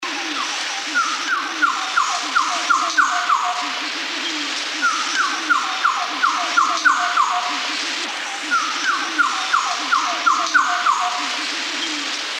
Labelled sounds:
Rusty Pitohui (Pseudorectes ferrugineus)
- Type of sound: song
- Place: Tabubil, North Fly, Western Province, Papua New Guinea
- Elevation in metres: 500
- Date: 1990-07-23 07:00